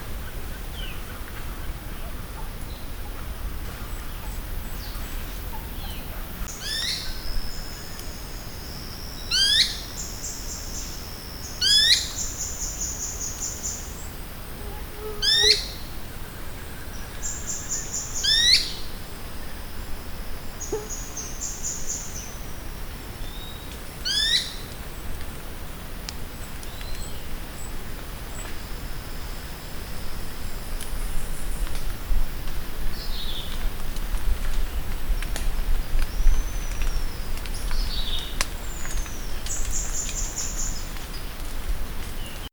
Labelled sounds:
Brownish Twistwing (Cnipodectes subbrunneus)
- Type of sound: song